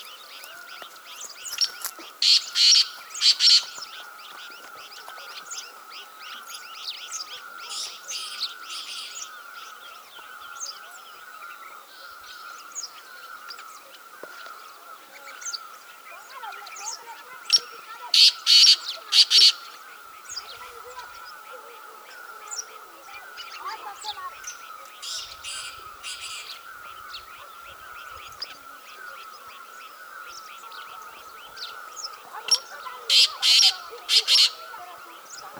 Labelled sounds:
Black Francolin (Francolinus francolinus)
- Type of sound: song
- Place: Nainital (near Ghuggu Kham), Kumaon Division, Uttarakhand, India
- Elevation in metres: 2100
- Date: 2023-02-16 17:30